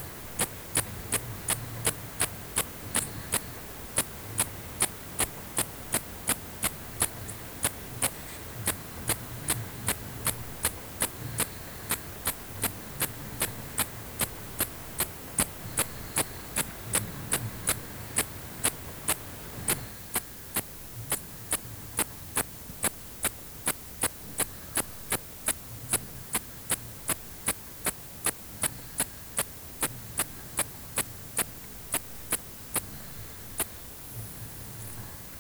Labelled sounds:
Eupholidoptera tucherti
- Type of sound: calling song